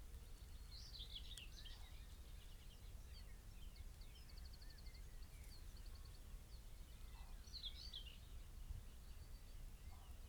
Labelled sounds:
Common Whitethroat (Curruca communis)
- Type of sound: song